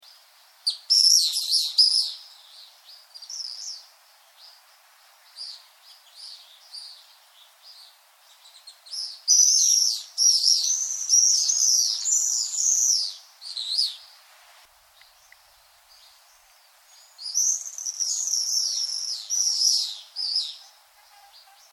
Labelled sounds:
Bradfield's Swift (Apus bradfieldi)
- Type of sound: song
- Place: Ugab River, Namibia
- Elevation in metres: 500
- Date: 2009-05-10